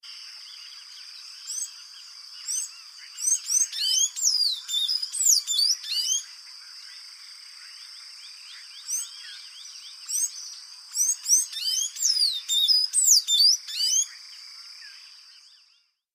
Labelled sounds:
Sayaca Tanager (Thraupis sayaca)
- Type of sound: call, song
- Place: REGUA 'Forest Fragment', RJ, Brazil
- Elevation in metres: 70
- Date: 2015-10-04 06:00